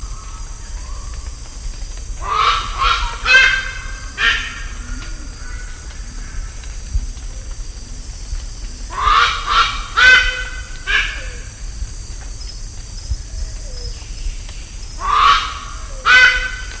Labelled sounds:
Black-billed Brushturkey (Talegalla fuscirostris)
- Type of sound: song
- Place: Kuala Kencana, Freeport, Papua, Indonesia
- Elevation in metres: 100
- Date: 1997-01-23 07:10